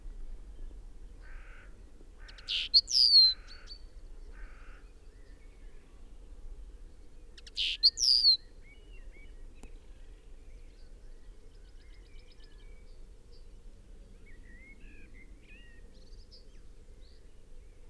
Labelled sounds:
Common Linnet (Linaria cannabina)
- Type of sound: call
- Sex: male
- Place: Ryedale District (near Helperthorpe), North Yorkshire, England, United Kingdom
- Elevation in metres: 80
- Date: 2013-05-27 06:13
- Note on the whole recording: Linnet call ... not filtered ... parabolic